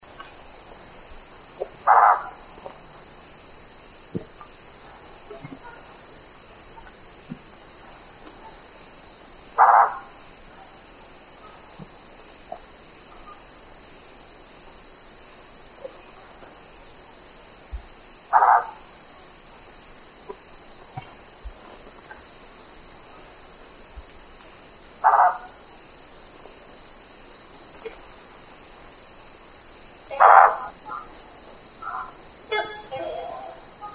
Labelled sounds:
Moluccan Scops Owl (Otus magicus)
- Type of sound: call, song
- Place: Kisol, Flores, Indonesia
- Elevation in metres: 160
- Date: 2015-06-24 04:30